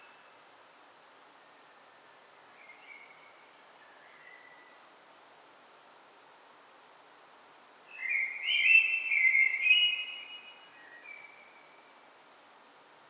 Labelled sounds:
Common Blackbird (Turdus merula)
- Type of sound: song